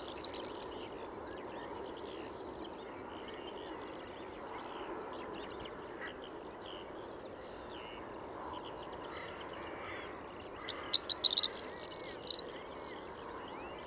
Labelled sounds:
Corn Bunting (Emberiza calandra)
- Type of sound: song